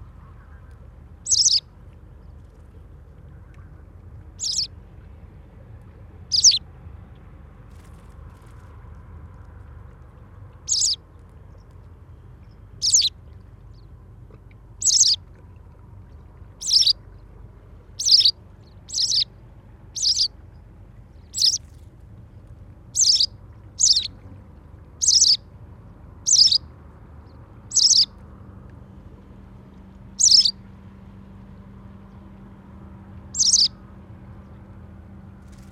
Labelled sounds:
White Wagtail (Motacilla alba)
- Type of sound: call